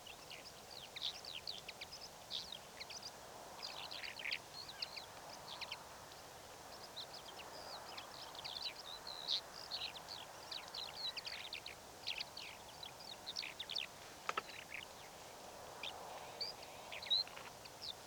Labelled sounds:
Calandra Lark (Melanocorypha calandra)
- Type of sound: call, flight call
- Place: Mas Chauvet / ISTRES, France
- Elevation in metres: 30
- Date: 2021-11-21 10:00